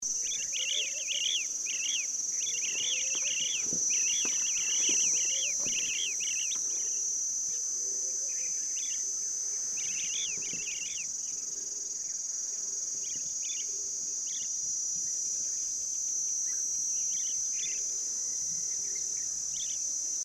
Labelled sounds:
White-throated Bee-eater (Merops albicollis)
- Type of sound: flight call
- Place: Marabah, Ragal Almaa, Aseer Province, Saudi Arabia
- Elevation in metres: 340
- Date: 2022-08-19 07:00